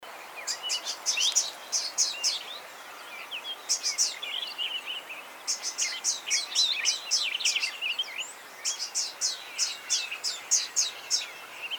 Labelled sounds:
Southern Double-collared Sunbird (Cinnyris chalybeus)
- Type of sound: call
- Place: Kirstenbosch Botanical Garden, Cape Town, Western Cape, South Africa
- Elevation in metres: 130
- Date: 2019-10-17 07:57